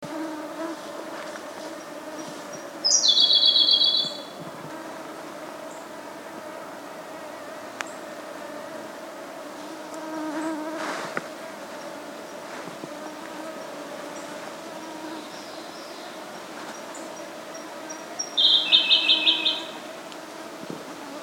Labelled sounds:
Siberian Blue Robin (Larvivora cyane)
- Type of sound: song
- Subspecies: bochaiensis
- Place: Komsomolsk-on-Amur, gorod Komsomolsk-na-Amure, Khabarovsk Krai, Russian Federation
- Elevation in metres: 130
- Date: 2013-06-12 11:00